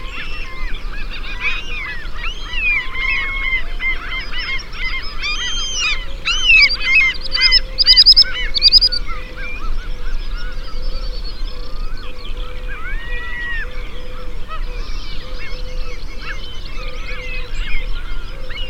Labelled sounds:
Common Sandpiper (Actitis hypoleucos)